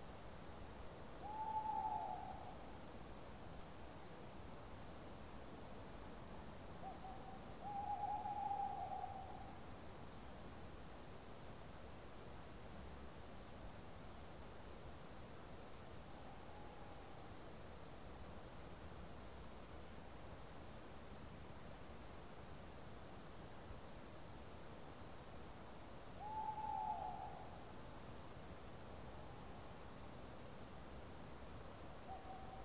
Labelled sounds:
Tawny Owl (Strix aluco)
- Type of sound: song